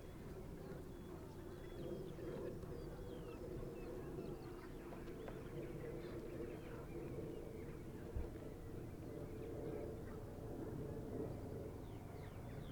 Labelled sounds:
Brant Goose (Branta bernicla)